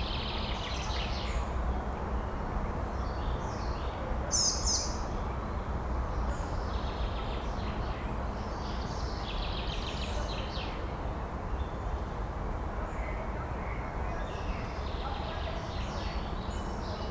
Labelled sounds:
Common Blackbird (Turdus merula)
- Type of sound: call